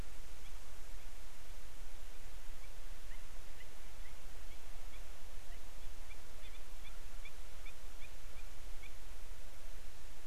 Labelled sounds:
Black-winged Stilt (Himantopus himantopus)
- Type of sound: nocturnal flight call
- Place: Arrondissement d'Arles (near Arles), Bouches-du-Rhone, Provence-Alpes-Côte d'Azur, France
- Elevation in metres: 0
- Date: 2024-04-12 02:30